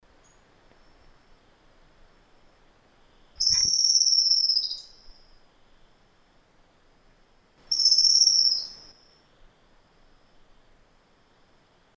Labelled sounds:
Melanesian Thicketbird (Cincloramphus whitneyi)
- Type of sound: song
- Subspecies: whitneyi
- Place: Pic Santo Trek, Sanma Province, Vanuatu
- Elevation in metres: 820
- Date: 2015-08-25 16:30